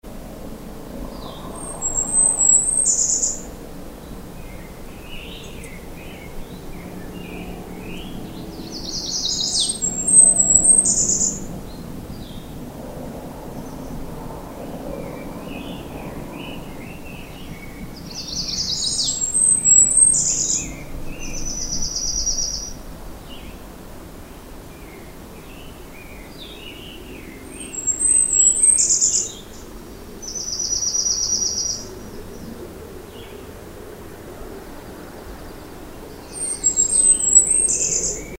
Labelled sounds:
Blackburnian Warbler (Setophaga fusca)
- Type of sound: song
- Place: Cherohala Skyway, Huckleberry Knob, Nantahala National Forest, North Carolina, United States
- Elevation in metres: 1650
- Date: 2011-05-29